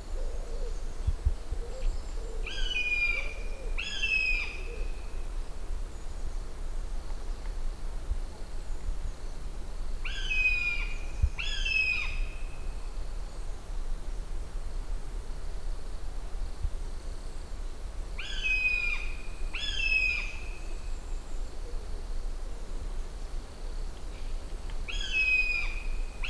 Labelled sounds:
Common Buzzard (Buteo buteo)
- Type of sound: call